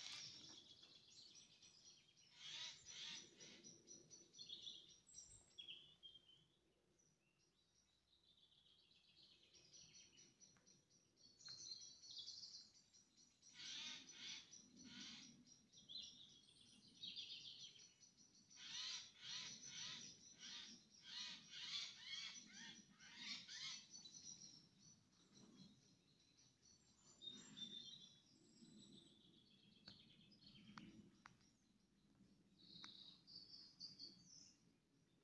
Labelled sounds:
Eurasian Jay (Garrulus glandarius)
- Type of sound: call